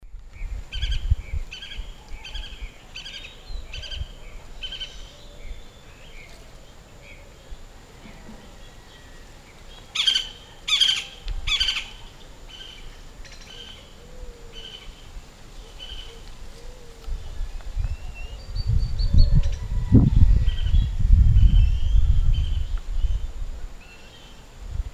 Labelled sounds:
Velasquez's Woodpecker (Melanerpes santacruzi)
- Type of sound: song
- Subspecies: canescens
- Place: Mangroves east of Milton Bight, José Santos Guardiola, Bay Islands (Roatán), Honduras
- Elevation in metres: 10
- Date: 2014-06-11 05:30